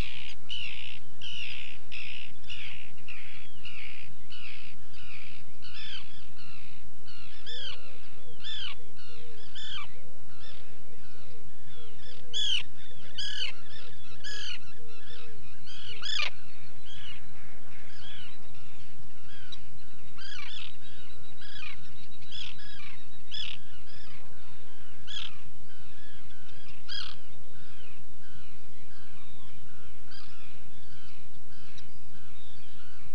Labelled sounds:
Common Tern (Sterna hirundo)
- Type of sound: flight call